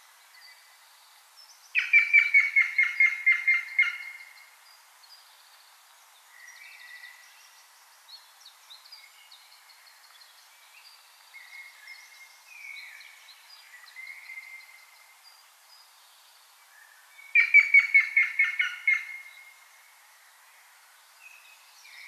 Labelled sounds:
Grey-headed Woodpecker (Picus canus)